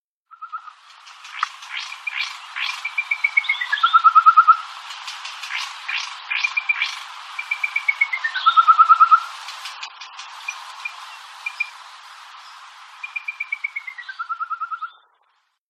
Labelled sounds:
Olive Bushshrike (Chlorophoneus olivaceus)
- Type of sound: call, duet, song
- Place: Port Alfred, Eastern Cape, South Africa
- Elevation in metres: 0
- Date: 2016-09-21 13:13
- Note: Male (of the "ruddy" form) giving whistling and clicking notes, answered by female (olive form) with the "chwrrr chwrrr" call. The male was in an upright posture, occasionally bowing in front of the female. Wind noise filtered out